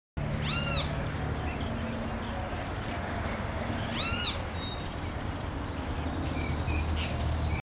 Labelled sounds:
Great Kiskadee (Pitangus sulphuratus)
- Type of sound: call
- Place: San Nicolás de los Garza, San Nicolás de los Garza, Nuevo León, Mexico
- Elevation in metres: 500
- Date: 2016-04-05 09:30